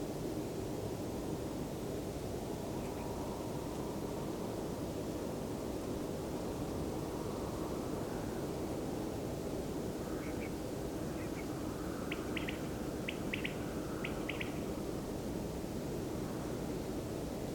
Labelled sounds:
Common Quail (Coturnix coturnix)
- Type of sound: nocturnal flight call
- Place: Moeskroen, Henegouwen, Waals Gewest, Belgium
- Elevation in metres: 30
- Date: 2020-06-03 02:16